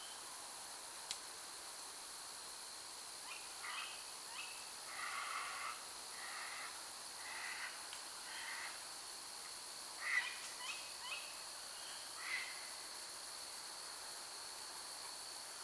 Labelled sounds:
Tawny Owl (Strix aluco)
- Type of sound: call